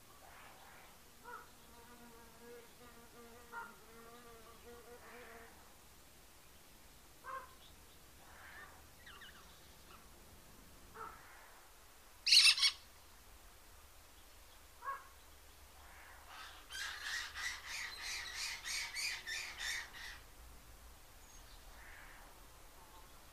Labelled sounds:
Lesser Kestrel (Falco naumanni)